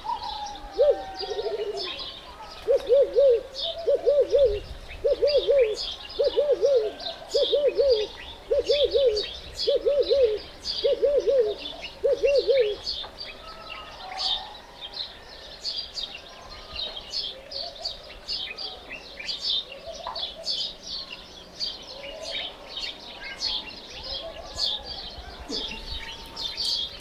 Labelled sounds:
Mourning Collared Dove (Streptopelia decipiens)